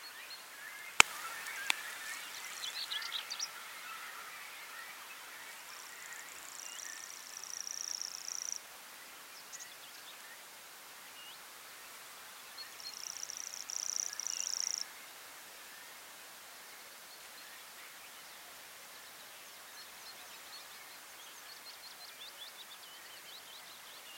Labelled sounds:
Common Grasshopper Warbler (Locustella naevia)
- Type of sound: song